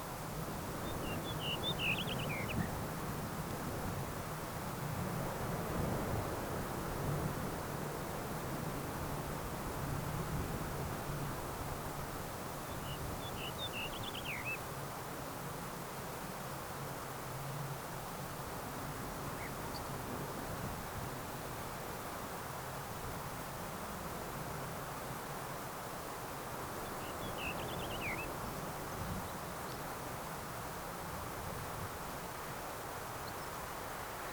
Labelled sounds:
Common Rock Thrush (Monticola saxatilis)
- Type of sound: song